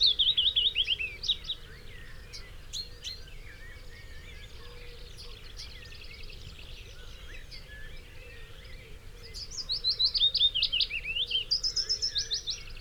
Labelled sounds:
Willow Warbler (Phylloscopus trochilus)
- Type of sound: song